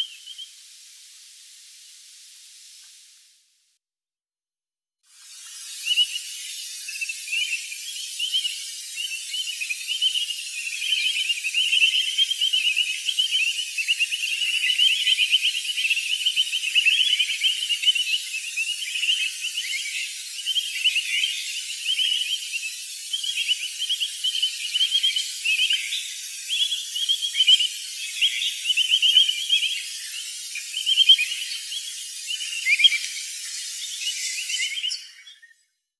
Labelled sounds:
Terek Sandpiper (Xenus cinereus)
- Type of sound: flight call